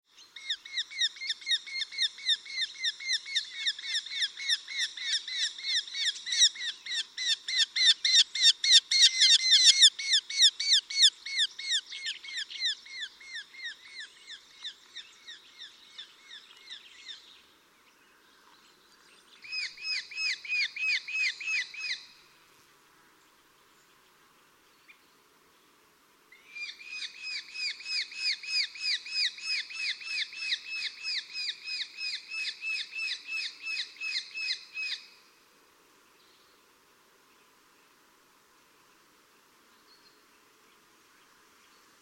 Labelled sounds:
Eurasian Hobby (Falco subbuteo)
- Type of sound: begging call
- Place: Speleby, Örlen, Tibro Västergötland, Sweden
- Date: 2009-08-23
- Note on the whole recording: fledged juvenils